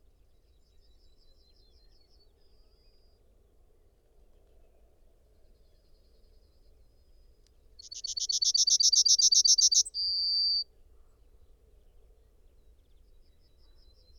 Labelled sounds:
Yellowhammer (Emberiza citrinella)
- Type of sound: song